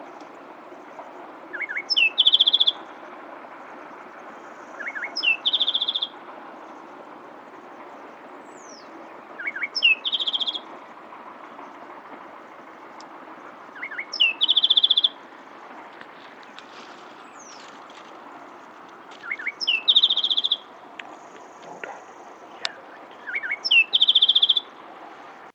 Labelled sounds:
Bar-winged Wood Wren (Henicorhina leucoptera)
- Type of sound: song
- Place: Chinapintza, Cordillera del Condor, Zamora-Chinchipe, Ecuador
- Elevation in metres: 1700
- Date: 2013-08-30 10:00